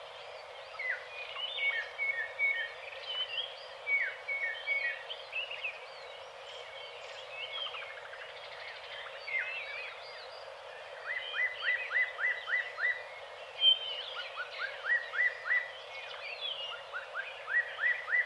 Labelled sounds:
Rüppell's Robin-Chat (Cossypha semirufa)
- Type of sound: call, song
- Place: Masai Lodge Nairobi, Kenya
- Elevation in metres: 1500
- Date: 2011-10-25 07:00
- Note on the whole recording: H4n Rode Videomic Identified by James Bradley